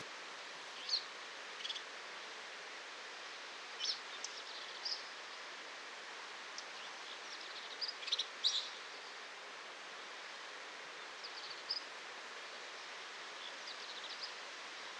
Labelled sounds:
White-winged Snowfinch (Montifringilla nivalis)
- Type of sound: flight call
- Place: Chandmani, Khovd, Mongolia
- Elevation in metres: 3400
- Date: 2022-10-02 07:30